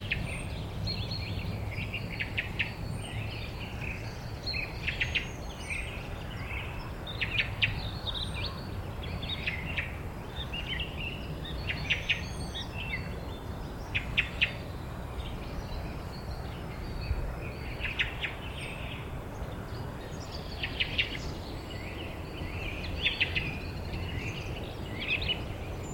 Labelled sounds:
Fieldfare (Turdus pilaris)
- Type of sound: call
- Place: Berlin, Berlin, Germany
- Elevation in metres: 70
- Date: 2010-04-20 00:00